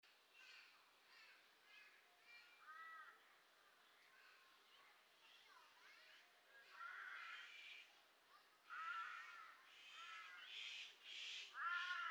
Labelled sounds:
Large-billed Crow (Corvus macrorhynchos)
- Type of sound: call
- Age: adult
- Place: 北京动物园, Beijing Zoo, Beijing, Bei Jing Shi, China
- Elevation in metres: 50
- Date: 2023-08-06 10:02
- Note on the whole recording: attacked by azure-winged magpie